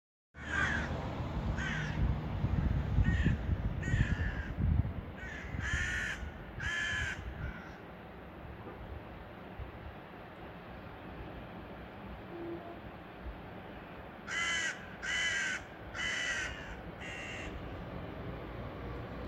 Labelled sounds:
Hooded Crow (Corvus cornix)
- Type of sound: call
- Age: adult
- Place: San Giovanni in Fiore, Provincia di Cosenza, Calabria, Italy
- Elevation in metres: 900
- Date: 2020-11-15 13:20